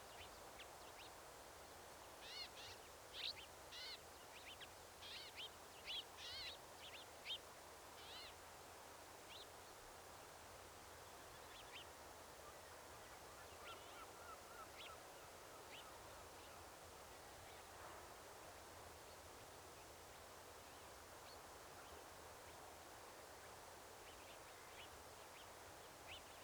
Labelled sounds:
House Sparrow (Passer domesticus)
- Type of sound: flight call
- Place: Armorique Natural Regional Park (near Ouessant), Finistère, Bretagne, France
- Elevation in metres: 30
- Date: 2018-10-30 09:00